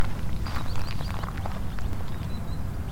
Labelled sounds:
Green Sandpiper (Tringa ochropus)
- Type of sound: alarm call, flight call
- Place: Alt Camp (near El Pla de Santa Maria), Tarragona, Catalunya, Spain
- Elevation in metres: 320
- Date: 2020-08-11 09:00
- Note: +dB